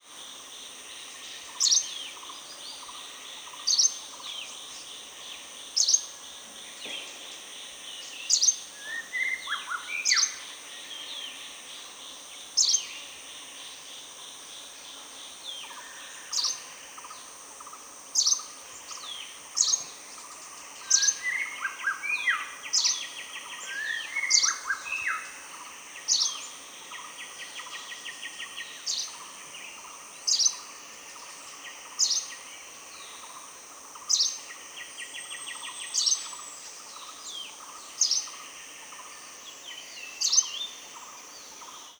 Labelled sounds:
Two-barred Warbler (Phylloscopus plumbeitarsus)
- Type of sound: call
- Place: Chiang Dao temple parking, Thailand
- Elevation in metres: 500
- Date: 2016-02-28 10:01